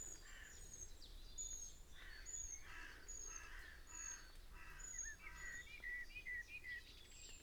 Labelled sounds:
Eurasian Treecreeper (Certhia familiaris)
- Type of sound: call
- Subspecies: britannica
- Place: Ryedale District (near West Lutton), North Yorkshire, England, United Kingdom
- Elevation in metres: 100
- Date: 2021-07-04 07:24